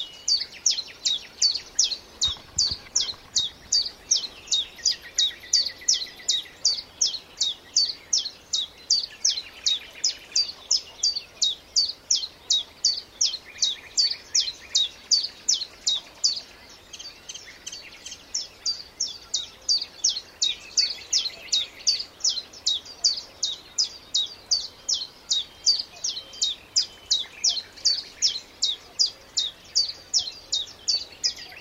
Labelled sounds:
Common Chiffchaff (Phylloscopus collybita)
- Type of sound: song